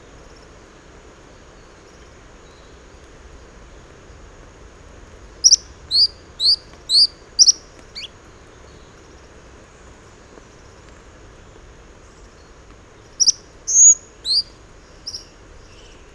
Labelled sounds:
Scaly-breasted Hummingbird (Phaeochroa cuvierii)
- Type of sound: song